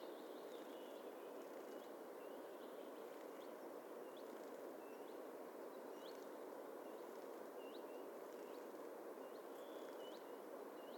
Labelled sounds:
Willow Warbler (Phylloscopus trochilus)
- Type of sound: song